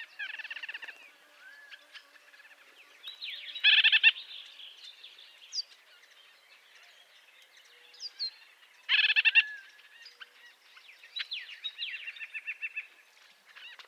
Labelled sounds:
White-breasted Nuthatch (Sitta carolinensis)